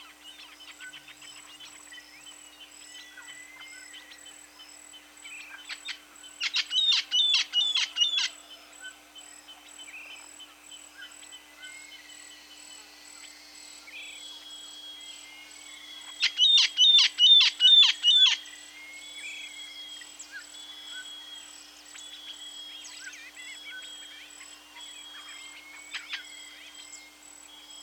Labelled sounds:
Red-fan Parrot (Deroptyus accipitrinus)
- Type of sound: call